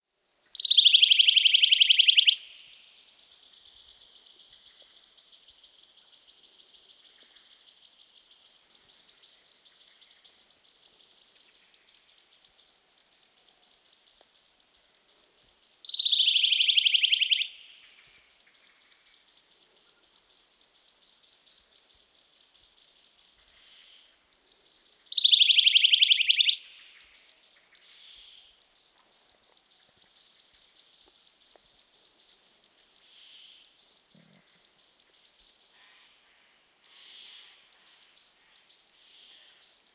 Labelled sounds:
Western Rock Nuthatch (Sitta neumayer)
- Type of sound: song
- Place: Olba, Silifke, Mersin, Turkey
- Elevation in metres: 1000
- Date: 2020-12-22 09:30